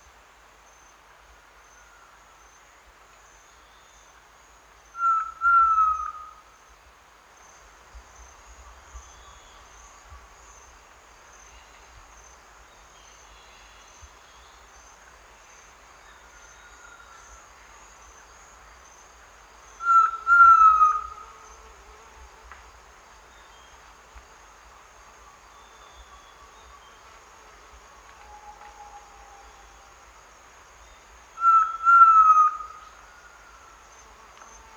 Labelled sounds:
Ochre-striped Antpitta (Grallaria dignissima)
- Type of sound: song